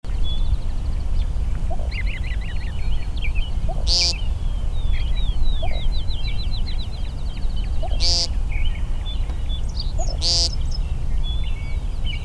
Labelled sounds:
American Woodcock (Scolopax minor)
- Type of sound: Song, including hiccup and 'peent'
- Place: Michigan, Oakwoods Metropark, United States
- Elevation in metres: 200
- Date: 2008-04-10 06:30
- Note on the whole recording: Two-note hiccup introductory notes only audible at close range